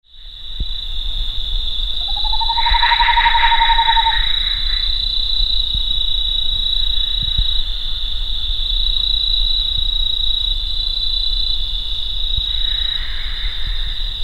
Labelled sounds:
'Santa Marta' Screech-Owl (Megascops sp)
- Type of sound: Song
- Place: San Lorenzo, Sierra Nevada de Santa Marta, Colombia
- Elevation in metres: 2050
- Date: 2010-01-20 18:25
- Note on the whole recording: After playback. Rufous morph